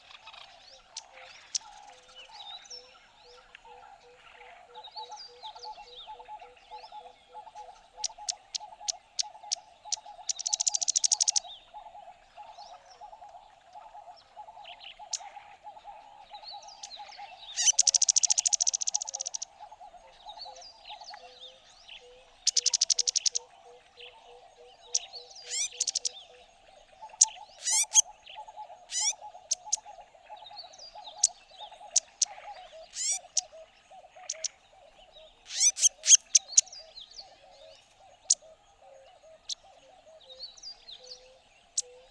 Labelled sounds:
Foxy Cisticola (Cisticola troglodytes)